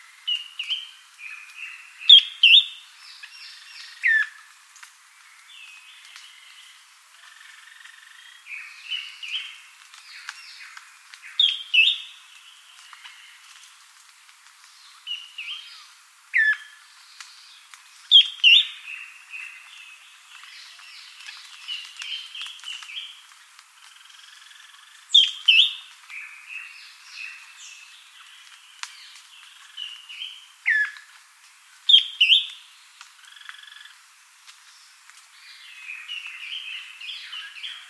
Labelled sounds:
Ferruginous Antbird (Drymophila ferruginea)
- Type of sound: song